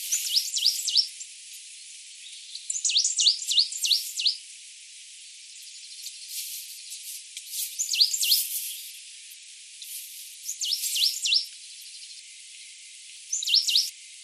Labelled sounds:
Coal Tit (Periparus ater)
- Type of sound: call
- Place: Jurançon, Pyrénées-Atlantiques, Aquitaine, France
- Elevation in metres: 300
- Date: 2013-10-31 09:30
- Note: Calls recorded near a vineyard, not far from a farm. Some big trees in the zone. Thank you to Dare Sere and Henk Krajenbrink for their help